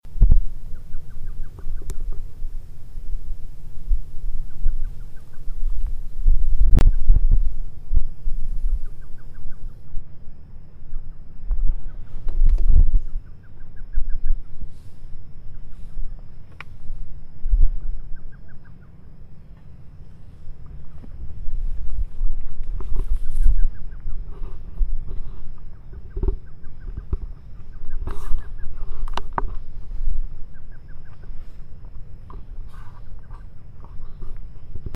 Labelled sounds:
Elf Owl (Micrathene whitneyi)
- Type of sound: song
- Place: Uvalde, TX, United States
- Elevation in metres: 800
- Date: 2011-04-19 22:50